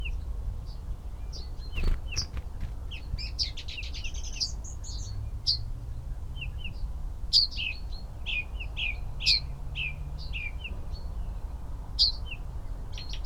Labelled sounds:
Yellowhammer (Emberiza citrinella)
- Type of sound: call, song
- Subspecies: citrinella
- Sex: male
- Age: adult
- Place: Ryedale District, (near Helperthorpe), North Yorkshire, England, United Kingdom
- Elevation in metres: 90
- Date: 2021-03-01 07:29
- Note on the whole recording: Yellowhammer call ... song ... upward facing SASS to Zoom H5 ... taken from extended unattended recording ... background noise